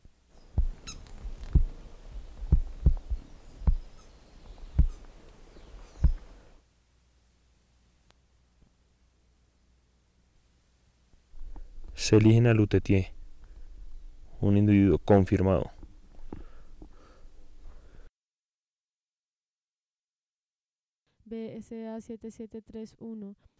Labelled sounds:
Buff-winged Starfrontlet (Coeligena lutetiae)
- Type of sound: call
- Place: La Cristalina, Aranzazu, Caldas, Colombia
- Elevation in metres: 3100
- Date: 2002-02-21